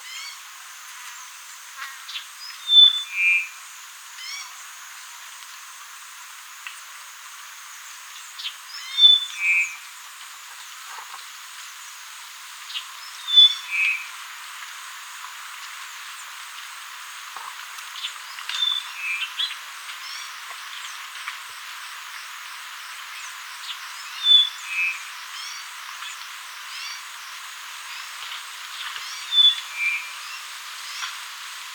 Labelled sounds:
Brown-throated Wattle-eye (Platysteira cyanea)
- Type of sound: song